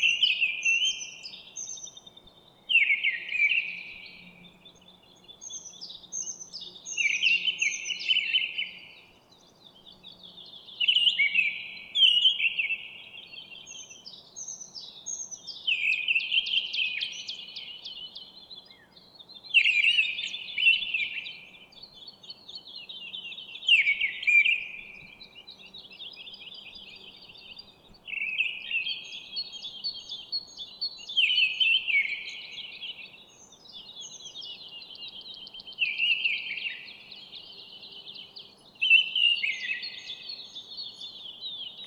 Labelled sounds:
Mistle Thrush (Turdus viscivorus)
- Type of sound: song